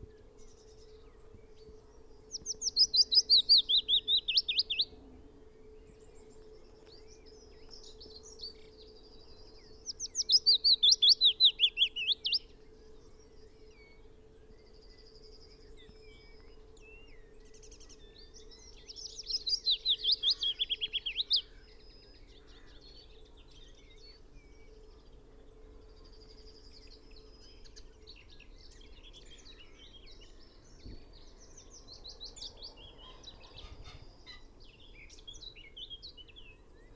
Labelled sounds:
Willow Warbler (Phylloscopus trochilus)
- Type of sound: song